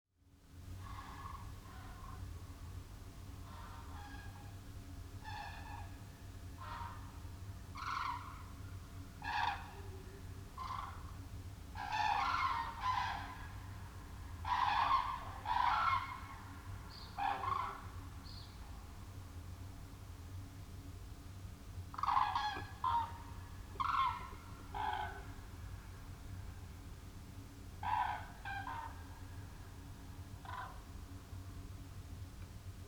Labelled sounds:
Common Crane (Grus grus)
- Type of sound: nocturnal flight call
- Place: Cordes-sur-Ciel, Tarn, Occitanie, France
- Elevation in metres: 280
- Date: 2022-12-01 23:00